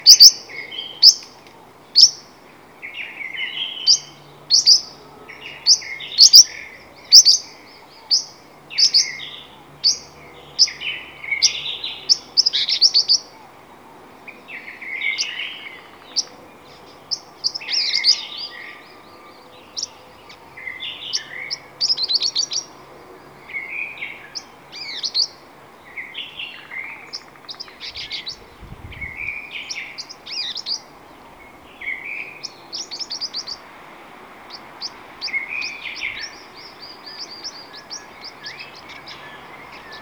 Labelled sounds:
Green-rumped Parrotlet (Forpus passerinus)
- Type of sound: aberrant
- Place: Taratara, Venezuela
- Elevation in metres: 40
- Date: 2020-08-08 09:00